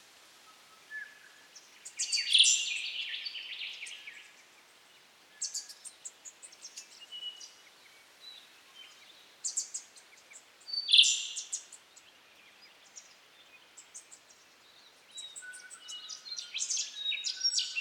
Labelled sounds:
Rufous Songlark (Cincloramphus mathewsi)
- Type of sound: song